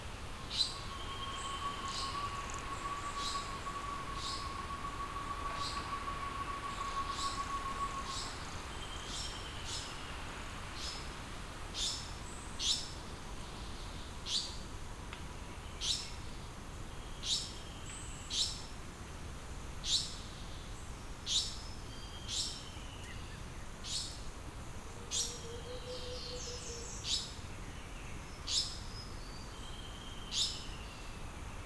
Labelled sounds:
Rufous-backed Antvireo (Dysithamnus xanthopterus)
- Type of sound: call, dawn song, song
- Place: Parque do Zizo, Sao Paulo State, Brazil
- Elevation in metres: 700
- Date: 2005-11-27 07:10
- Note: montane rainforest. faint descending calls at 0:01 and 0:09. ID by Dante Buzzetti